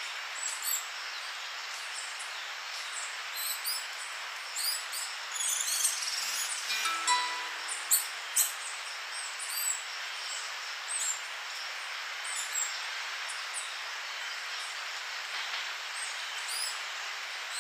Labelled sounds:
Slaty-capped Flycatcher (Leptopogon superciliaris)